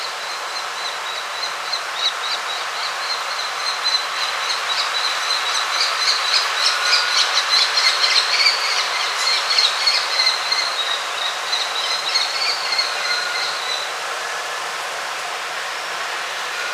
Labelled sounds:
Common Kestrel (Falco tinnunculus)
- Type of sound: begging call
- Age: juvenile
- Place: Montpellier, Hérault, Occitanie, France
- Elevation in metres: 40
- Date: 2023-07-04 21:17